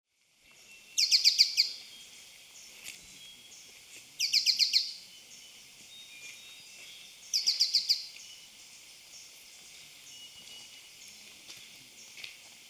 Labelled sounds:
Silvery-fronted Tapaculo (Scytalopus argentifrons)
- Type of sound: song
- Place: Parque Nacional Volcan Baru, Boquete, Chiriqui, Panama
- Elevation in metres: 3400
- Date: 2014-03-03 09:00